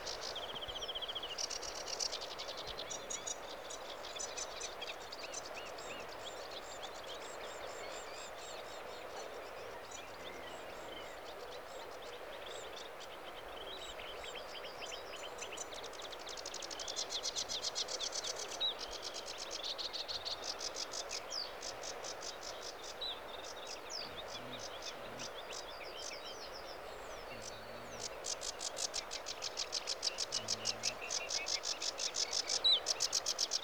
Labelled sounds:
Sedge Warbler (Acrocephalus schoenobaenus)
- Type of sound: song